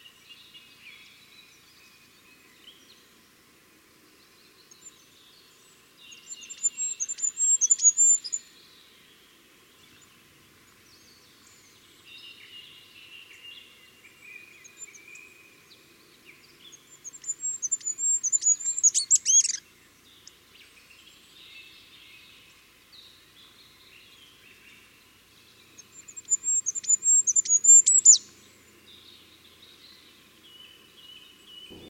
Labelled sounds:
Goldcrest (Regulus regulus)
- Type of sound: song